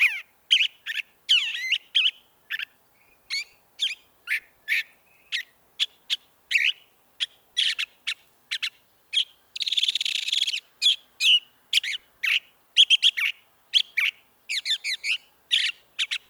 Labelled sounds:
California Thrasher (Toxostoma redivivum)
- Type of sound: song